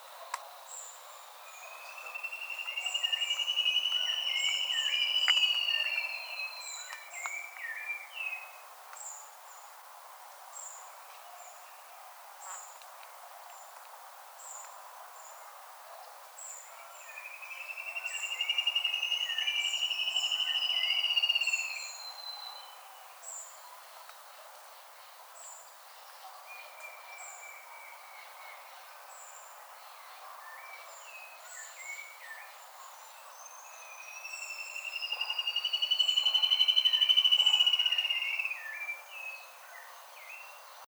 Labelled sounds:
Spot-backed Antshrike (Hypoedaleus guttatus)
- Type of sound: song